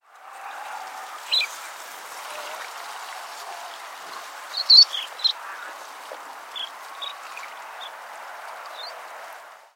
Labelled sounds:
Least Sandpiper (Calidris minutilla)
- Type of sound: call
- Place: St. Paul Island, Alaska, United States
- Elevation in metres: 4
- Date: 2012-08-13 19:25